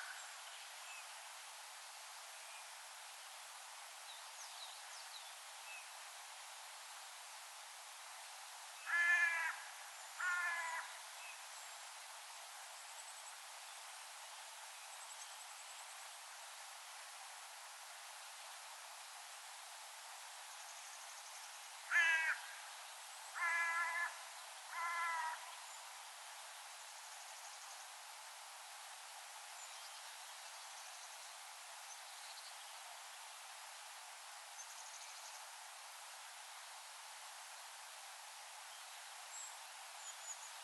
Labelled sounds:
Carrion Crow (Corvus corone)
- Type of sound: call